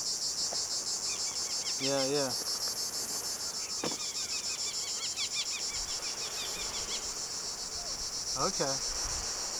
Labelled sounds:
Eleonora's Falcon (Falco eleonorae)
- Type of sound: call
- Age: adult
- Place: Episkopi, Limassol, Cyprus
- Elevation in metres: 10
- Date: 2011-07-09 10:30
- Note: Unmodified. Two Eleonora s Falcons were chasing a Peregrine Falcon in the air and screaming. Unfortunately, my guide was talking all through the recording